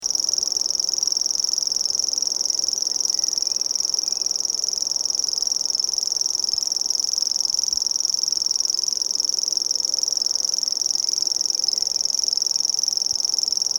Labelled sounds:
Common Grasshopper Warbler (Locustella naevia)
- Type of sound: song
- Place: Tuusula, Ristikytö, Finland
- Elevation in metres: 49
- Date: 2011-06-29